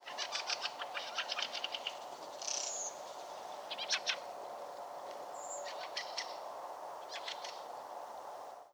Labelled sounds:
Fieldfare (Turdus pilaris)
- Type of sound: flight call
- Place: Kåddis, Umeå, Västerbottens län, Sweden
- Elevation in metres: 60
- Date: 2019-10-08 14:00